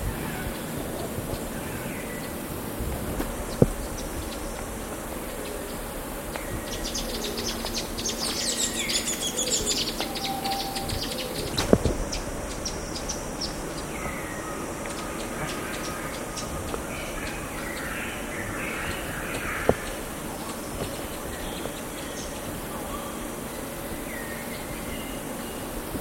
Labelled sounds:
Pygmy Longbill (Oedistoma pygmaeum)
- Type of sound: song